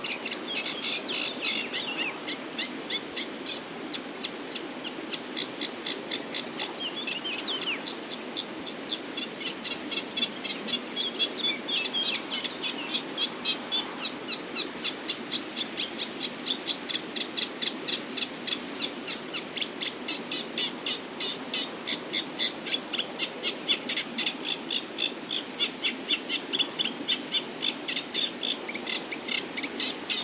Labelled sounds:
Eurasian Reed Warbler (Acrocephalus scirpaceus)
- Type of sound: song